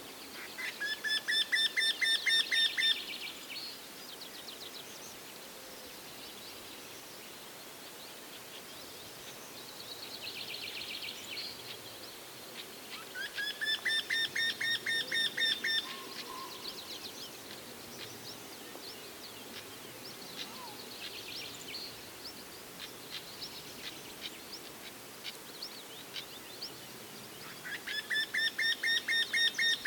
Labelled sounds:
Eurasian Wryneck (Jynx torquilla)
- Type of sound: song